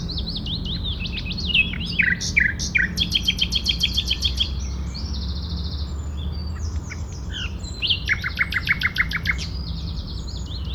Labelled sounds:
Common Nightingale (Luscinia megarhynchos)
- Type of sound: song